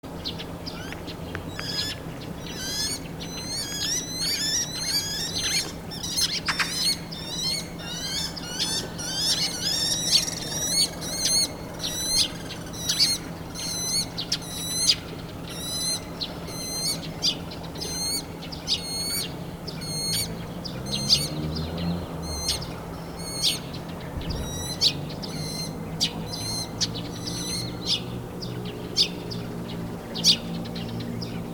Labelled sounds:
Amur Falcon (Falco amurensis)
- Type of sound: call
- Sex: female, male
- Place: Sibirtsevo, Chernigovskiy rayon, Primorskiy kray, Russian Federation
- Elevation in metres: 70
- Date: 2015-05-06 08:00